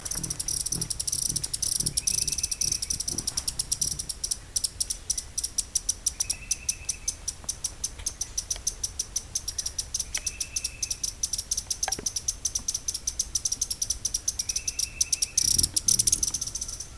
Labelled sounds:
Violet-capped Woodnymph (Thalurania glaucopis)
- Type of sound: call
- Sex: male
- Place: Siderópolis, Santa Catarina state, Brazil
- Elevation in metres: 180
- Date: 2014-08-09 07:30